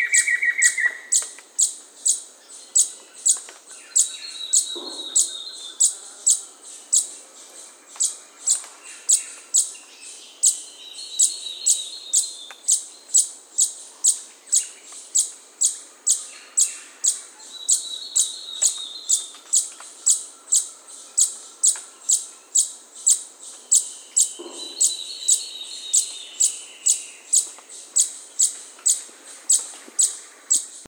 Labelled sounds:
Long-tailed Hermit (Phaethornis superciliosus)
- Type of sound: song